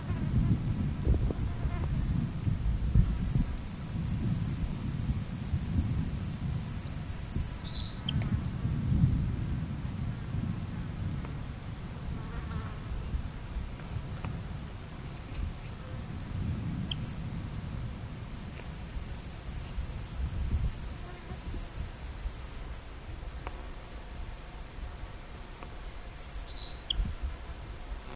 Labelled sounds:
Grassland Sparrow (Ammodramus humeralis)
- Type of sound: song